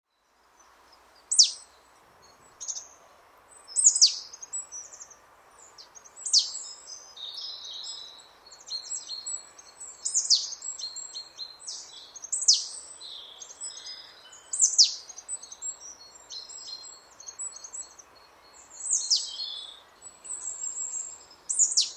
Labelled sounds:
Marsh Tit (Poecile palustris)
- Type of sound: call
- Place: Netherlands Schouwweg Z, Wassenaar, ZH, Netherlands
- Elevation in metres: 3
- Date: 2011-02-25 12:15